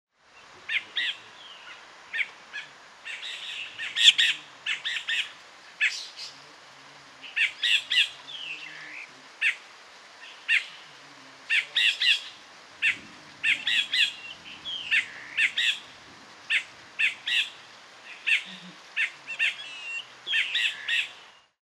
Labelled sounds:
Square-tailed Bulbul (Hypsipetes ganeesa)
- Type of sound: call
- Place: Martin's Lodge area, Sri Lanka
- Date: 2016-03-30 12:00